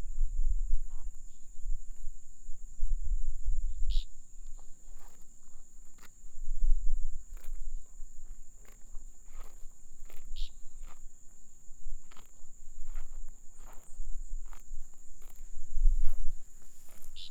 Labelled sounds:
Dickcissel (Spiza americana)
- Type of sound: song